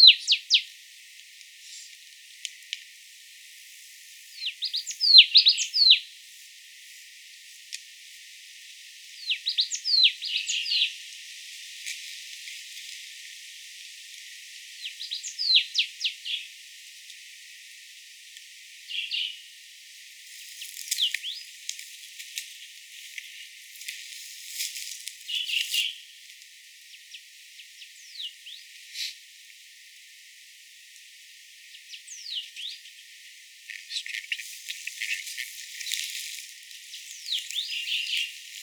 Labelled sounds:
Striped Pipit (Anthus lineiventris)
- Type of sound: song